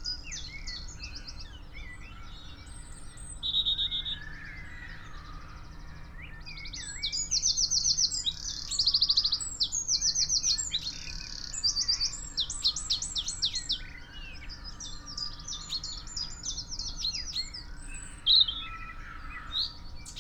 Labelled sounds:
Eurasian Wren (Troglodytes troglodytes)
- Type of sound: song